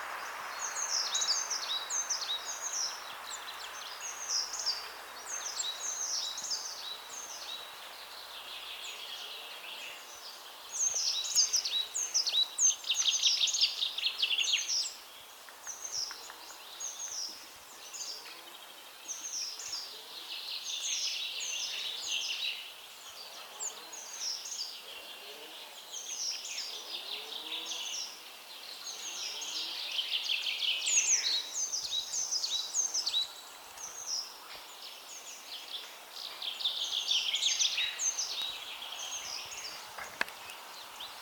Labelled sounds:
African Blue Tit (Cyanistes teneriffae)
- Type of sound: song
- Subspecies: ultramarinus
- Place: Ifran, Ifrane Province, Fez-Meknès, Morocco
- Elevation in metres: 1700
- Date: 2018-04-04 11:30